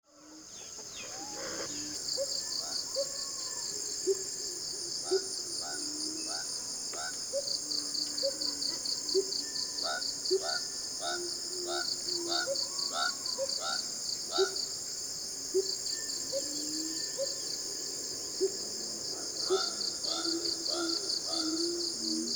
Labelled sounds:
Lesser Coucal (Centropus bengalensis)
- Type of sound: song
- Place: Lolobata National Park, Binagara Halmahera, Indonesia
- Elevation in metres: 190
- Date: 2015-01-06 06:40